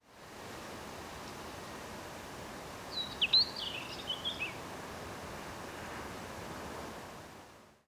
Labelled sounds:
Eurasian Blackcap (Sylvia atricapilla)
- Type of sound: nocturnal flight call, song
- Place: Holmfirth, West Yorkshire, England, United Kingdom
- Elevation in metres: 150
- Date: 2024-04-17 01:22